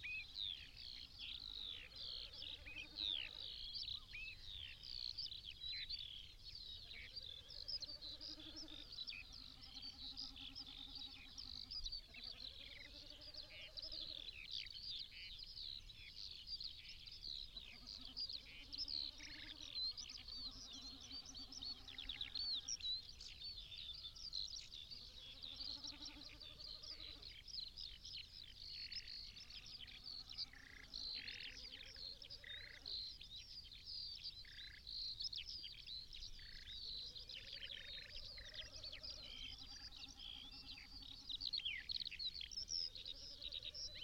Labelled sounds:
Common Snipe (Gallinago gallinago)